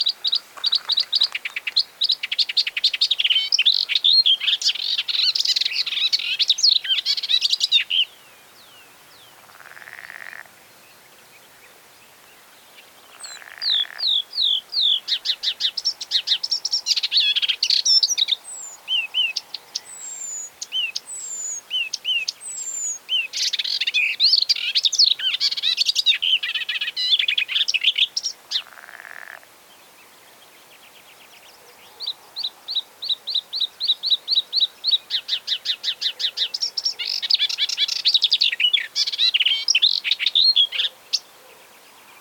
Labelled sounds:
Melodious Warbler (Hippolais polyglotta)
- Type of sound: song
- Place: Brecht, Antwerpen, Vlaanderen, Belgium
- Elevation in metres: 20
- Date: 2019-06-01 00:00